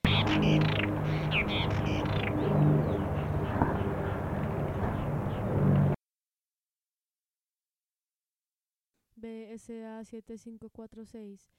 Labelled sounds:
Apolinar's Wren (Cistothorus apolinari)
- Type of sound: song
- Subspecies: apolinari
- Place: Humedal de Tibanica, Bosa, Bogotá D.C., Colombia
- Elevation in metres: 2546
- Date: 2000-06-01